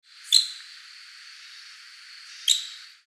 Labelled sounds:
Scale-crested Pygmy Tyrant (Lophotriccus pileatus)
- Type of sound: call
- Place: Finca Hartmann, Santa Clara, Chiriqui province, Panama
- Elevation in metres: 1500
- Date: 2005-07-15